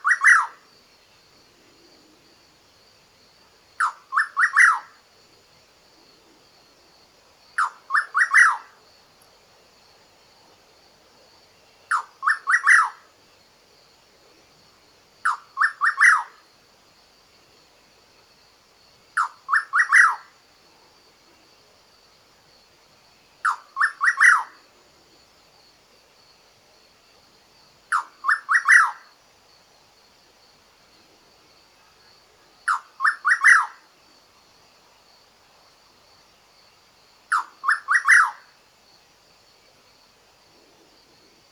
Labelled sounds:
Rufous Nightjar (Antrostomus rufus)
- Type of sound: song